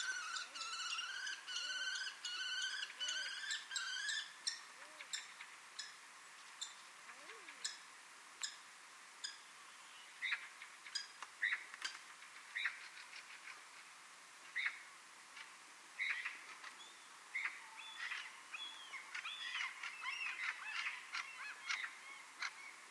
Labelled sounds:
Common Kestrel (Falco tinnunculus)
- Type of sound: call